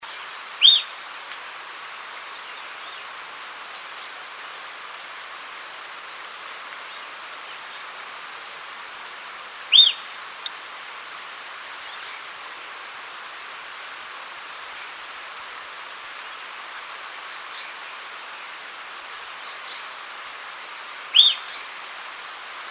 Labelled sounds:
White-crested Elaenia (Elaenia albiceps)
- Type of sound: call
- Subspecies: griseigularis
- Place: Parque Nacional Podocarpus, sector Rio San Francisco, Zamora-Chinchipe, Ecuador
- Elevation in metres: 2080
- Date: 2003-01-30 12:00